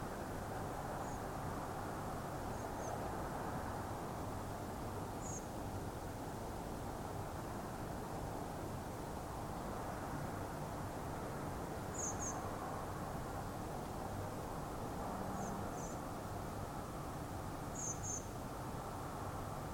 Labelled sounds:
Common Blackbird (Turdus merula)
- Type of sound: nocturnal flight call
- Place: Mouroux, Seine-et-Marne, Île-de-France, France
- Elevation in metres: 140
- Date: 2021-10-17 03:00